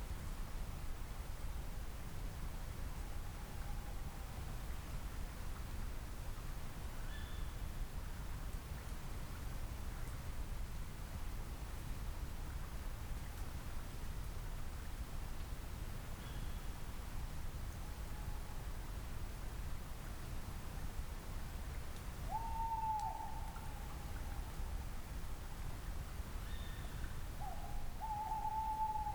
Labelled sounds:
Tawny Owl (Strix aluco)
- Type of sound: song